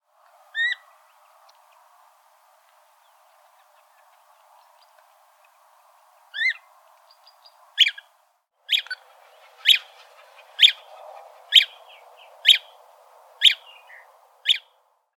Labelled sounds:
Lesser Honeyguide (Indicator minor)
- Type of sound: call
- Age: adult
- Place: City of Matlosana (near Klerksdorp), Southern DC, North West, South Africa
- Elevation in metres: 1300
- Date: 2020-09-17 16:00
- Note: Bird started off with strange call then it continues with normal repetitive call